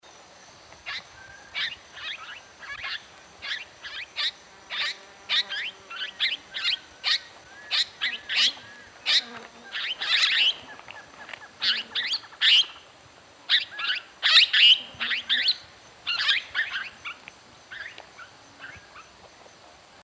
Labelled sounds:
Bald Parrot (Pyrilia aurantiocephala)
- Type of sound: flight call
- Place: Rio Tapajós, Floresta Nacional do Jatuarana, Apuí, Amazonas, Brazil
- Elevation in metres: 139
- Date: 2008-03-10 8:30
- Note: DCB 615-15